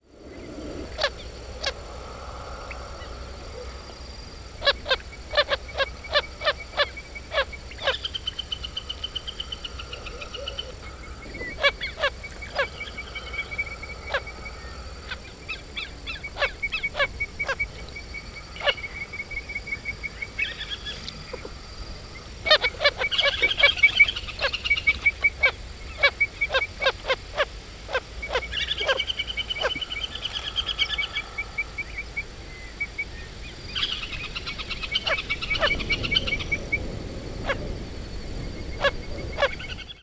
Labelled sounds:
Wilson's Phalarope (Phalaropus tricolor)
- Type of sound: call
- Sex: male
- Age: adult
- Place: Sabáudia, State of Paraná, Brazil
- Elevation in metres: 650
- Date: 2023-10-13 17:15
- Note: um só indivíduo junto com bando de maçaricos-de-sobre-branco alimentando-se de fartos gerinos